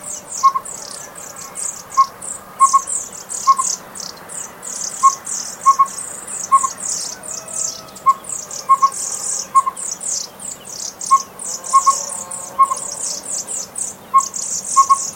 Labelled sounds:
Collared Owlet (Taenioptynx brodiei)
- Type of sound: song
- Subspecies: brodiei
- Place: Bazhong Shi, Sichuan Sheng, China
- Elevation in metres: 360
- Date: 2011-03-22 12:00